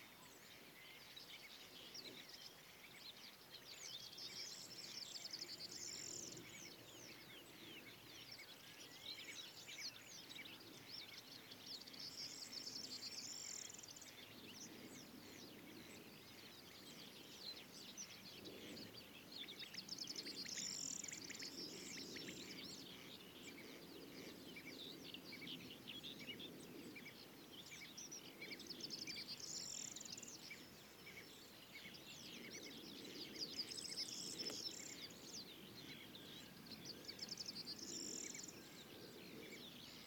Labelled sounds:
Corn Crake (Crex crex)
- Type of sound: song